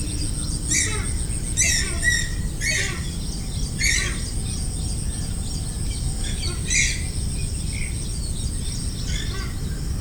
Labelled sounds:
Grey-headed Swamphen (Porphyrio poliocephalus)
- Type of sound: call
- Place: IIT Madras, Chennai, Tamil Nadu, India
- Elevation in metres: 10
- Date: 2015-09-12 06:30